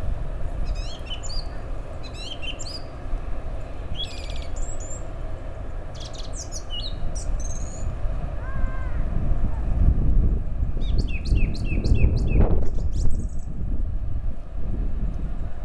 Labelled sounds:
Song Thrush (Turdus philomelos)
- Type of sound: song